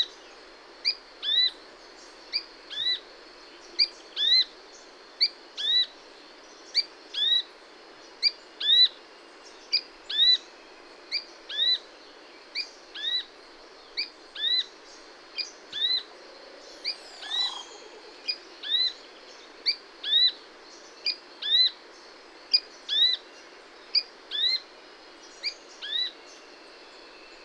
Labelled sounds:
Stripe-breasted Spinetail (Synallaxis cinnamomea)
- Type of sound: song